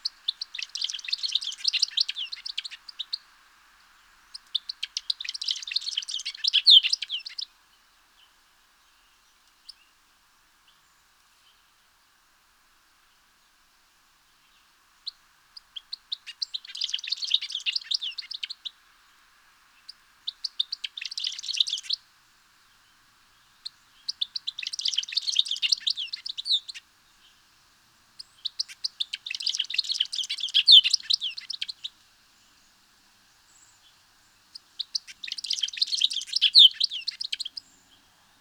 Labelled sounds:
Elegant Euphonia (Chlorophonia elegantissima)